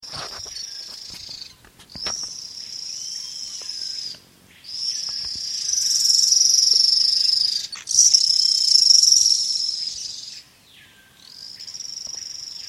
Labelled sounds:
White-tipped Swift (Aeronautes montivagus)
- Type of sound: call
- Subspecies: tatei
- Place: inselberg Mamilihpan, Maripasoula, French Guiana
- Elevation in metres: 320
- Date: 2018-10-10 11:00
- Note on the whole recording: calls from at least one bird at nest (either begging calls or song from an adult in the nest?). There were several nesting birds in a natural chimney in the rock wall